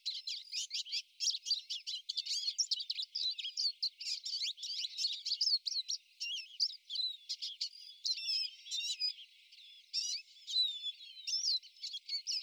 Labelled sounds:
Lesser Goldfinch (Spinus psaltria)
- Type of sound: song